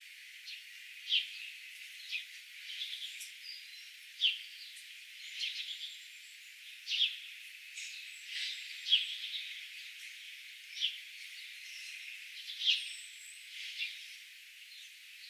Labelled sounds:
House Sparrow (Passer domesticus)
- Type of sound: call, song
- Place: Augsburg, Vogelmauer 13, Germany
- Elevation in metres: 480
- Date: 2015-03-24
- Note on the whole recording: at my home - in back-yard